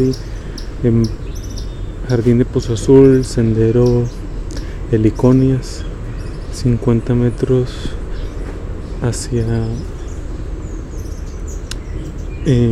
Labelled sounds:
Scaly-breasted Hummingbird (Phaeochroa cuvierii)
- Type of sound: song